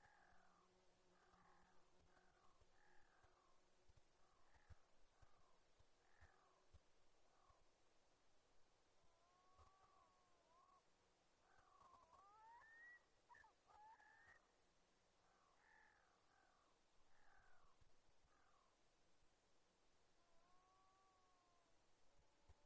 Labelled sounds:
Pacific Loon (Gavia pacifica)
- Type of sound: call